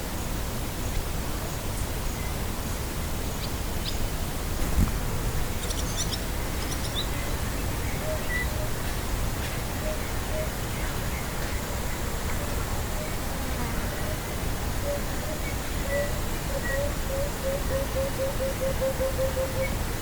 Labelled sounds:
Emerald-spotted Wood Dove (Turtur chalcospilos)
- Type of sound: song